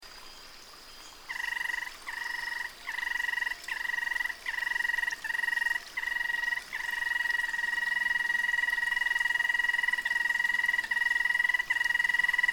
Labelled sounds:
Tatama Tapaculo (Scytalopus alvarezlopezi)
- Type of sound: song
- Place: RNA Las Tangaras, Choco, Colombia
- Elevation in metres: 1700
- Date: 2011-06-24 08:00
- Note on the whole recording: natural vocalization; got the entire song in this cut